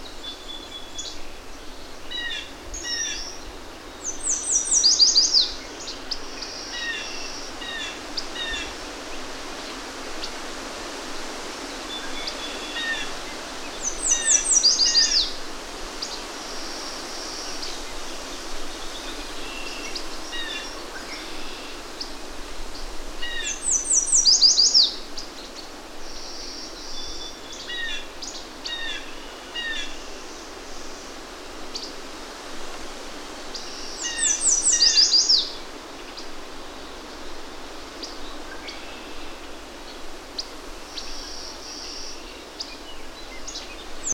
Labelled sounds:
Blue Jay (Cyanocitta cristata)
- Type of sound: call